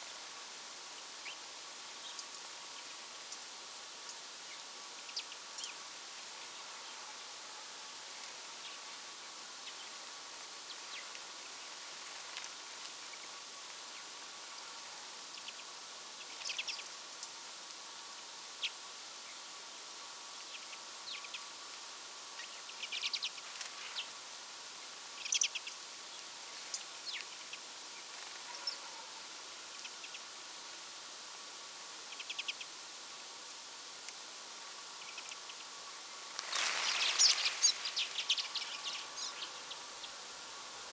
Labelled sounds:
Common Redpoll (Acanthis flammea)
- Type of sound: call